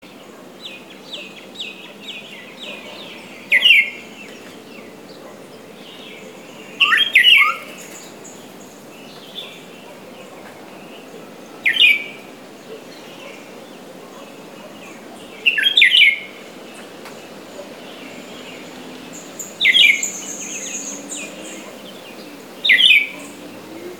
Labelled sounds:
Red-whiskered Bulbul (Pycnonotus jocosus)
- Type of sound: call, song
- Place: Curepipe, Plaines Wilhems, Mauritius
- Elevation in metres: 600
- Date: 2014-12-09 09:00